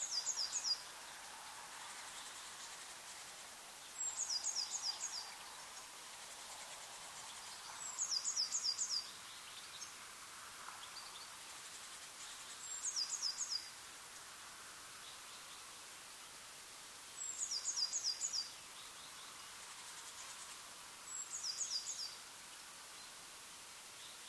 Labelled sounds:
Eurasian Blue Tit (Cyanistes caeruleus)
- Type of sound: song